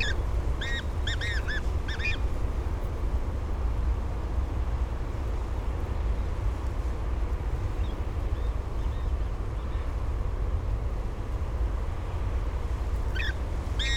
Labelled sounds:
Black Francolin (Francolinus francolinus)
- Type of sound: song